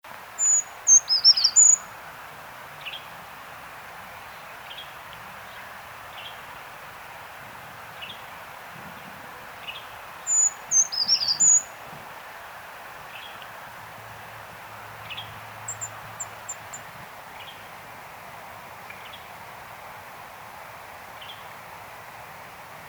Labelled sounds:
Brown Creeper (Certhia americana)
- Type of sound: call, song
- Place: Davis Creek Regional Park, Washoe County, Nevada, United States
- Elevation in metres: 1600
- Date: 2019-05-04 12:00
- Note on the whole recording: About 15ft away in Ponderosa-Jeffrey pine forest. Female was building a nest nearby